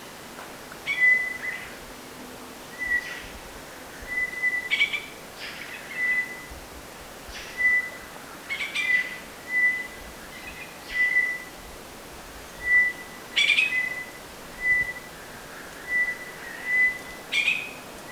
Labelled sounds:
Yellow-streaked Greenbul (Phyllastrephus flavostriatus)
- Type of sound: call